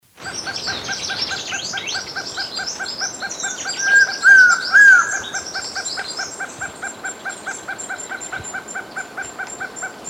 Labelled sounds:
Utcubamba Tapaculo (Scytalopus intermedius)
- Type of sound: song
- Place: Amazonas: between Leimebamba and Abra Barro Negro, 3300 m, Peru
- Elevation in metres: 3300
- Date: 1999-02-04
- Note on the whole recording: First 18 s natural, rest after playback